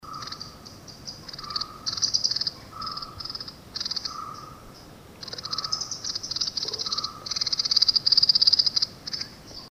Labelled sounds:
Dark-fronted Babbler (Dumetia atriceps)
- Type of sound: alarm call
- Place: Castlerock, Uttara Kannada, Karnataka, India
- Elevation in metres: 600
- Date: 2001-04-06 07:00
- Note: I was studying bird life in castle rock and use to visit castle rock every fortnight in 2000 to 2003. Place where I documented this call is territory of this species. I always find them there. As they noticed my presence they start giving this call